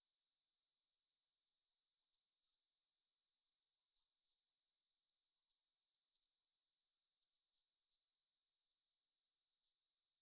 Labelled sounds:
Goldcrest (Regulus regulus)
- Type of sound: call